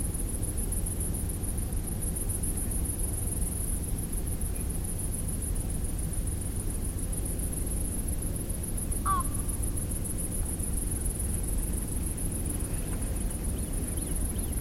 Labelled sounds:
Eurasian Bittern (Botaurus stellaris)
- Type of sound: nocturnal flight call